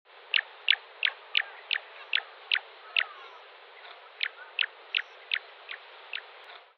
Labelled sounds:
Croaking Cisticola (Cisticola natalensis)
- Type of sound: call
- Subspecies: strangei
- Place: Ruma National Park, Kenya
- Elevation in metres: 1220
- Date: 2014-11-06 17:30